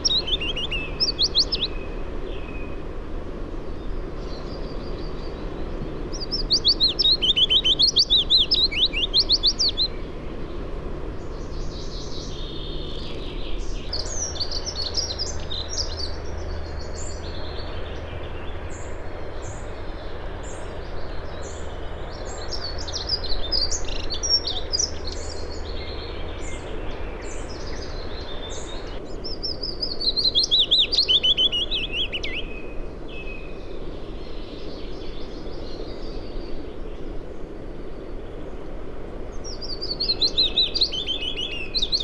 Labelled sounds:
Willow Warbler (Phylloscopus trochilus)
- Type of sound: song